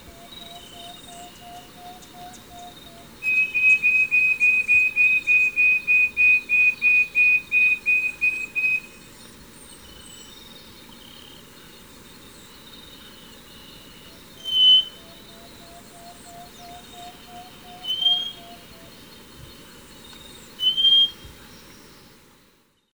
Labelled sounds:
Wing-banded Wren (Microcerculus bambla)
- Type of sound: song